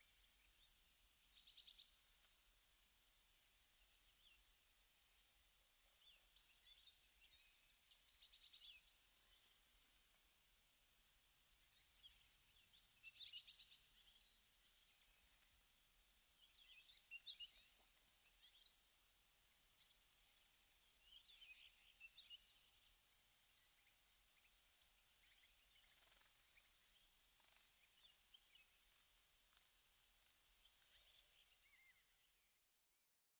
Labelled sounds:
Short-toed Treecreeper (Certhia brachydactyla)
- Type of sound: call